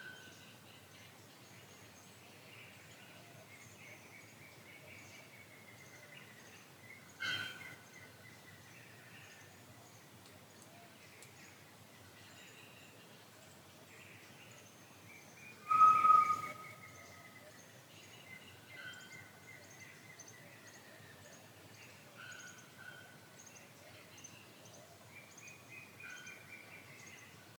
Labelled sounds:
Solitary Tinamou (Tinamus solitarius)
- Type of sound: song